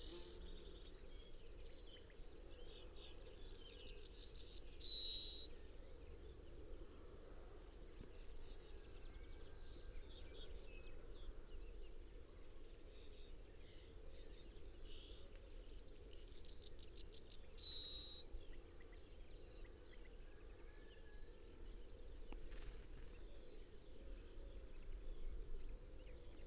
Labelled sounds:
Yellowhammer (Emberiza citrinella)
- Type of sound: song